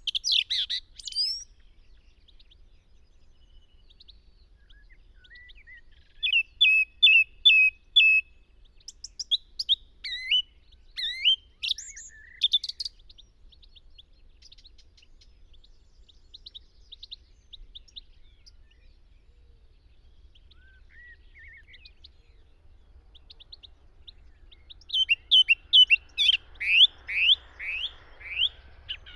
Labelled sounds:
Song Thrush (Turdus philomelos)
- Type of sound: song